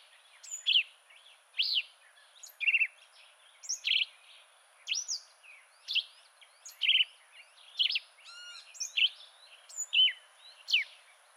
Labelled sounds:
Yellow-green Vireo (Vireo flavoviridis)
- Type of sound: song